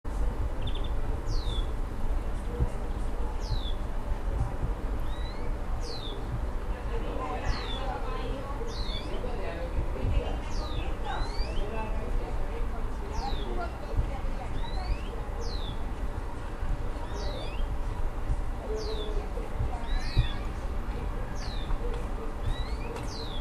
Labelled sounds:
European Greenfinch (Chloris chloris)
- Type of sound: alarm call
- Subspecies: aurantiiventris
- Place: sevilla, andalucía, Spain
- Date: 2014-06-25